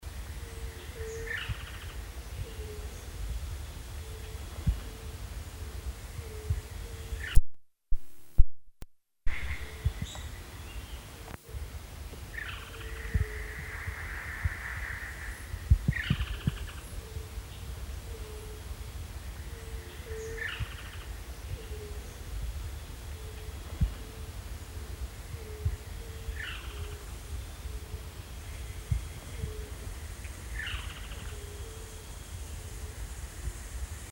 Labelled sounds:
Masked Trogon (Trogon personatus)
- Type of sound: call
- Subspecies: sanctaemartae
- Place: Magdalena: San Lorenzo ridge, Sierra Nevada de Santa Marta, Colombia
- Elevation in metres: 2150
- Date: 2007-02-14 17:40
- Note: Humid forest. Krabbe (2008) cut 6. Tape reference: A 23-24